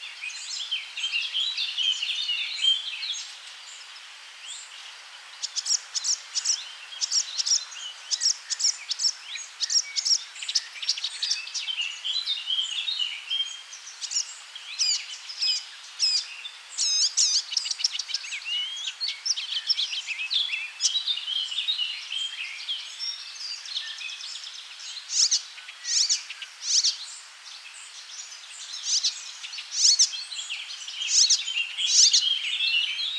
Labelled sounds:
Icterine Warbler (Hippolais icterina)